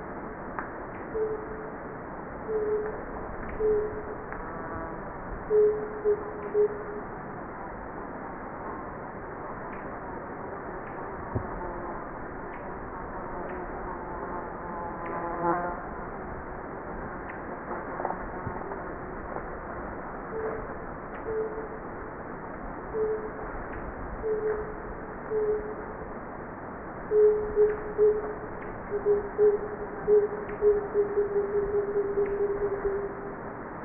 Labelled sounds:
Tambourine Dove (Turtur tympanistria)
- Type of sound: song